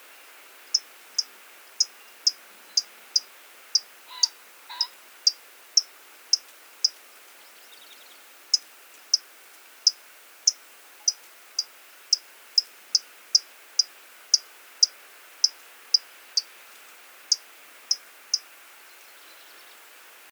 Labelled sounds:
Yellow-streaked Warbler (Phylloscopus armandii)
- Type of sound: call